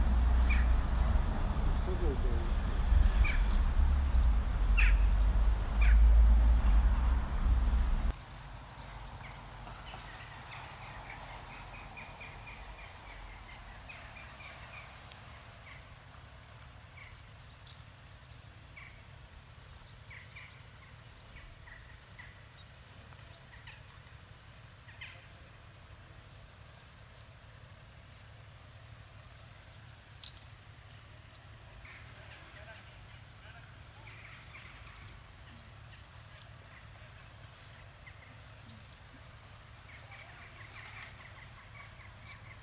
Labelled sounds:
Western Jackdaw (Coloeus monedula)
- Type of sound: call
- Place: Ennistymon, County Clare, Ireland
- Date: 2018-08-21 11:00